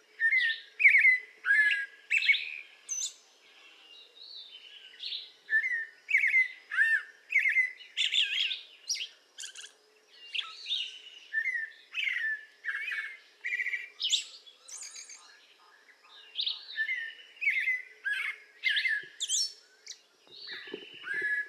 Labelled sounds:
Rufous-backed Thrush (Turdus rufopalliatus)
- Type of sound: song